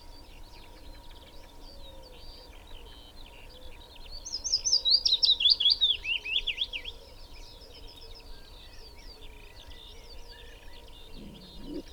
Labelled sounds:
Willow Warbler (Phylloscopus trochilus)
- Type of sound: song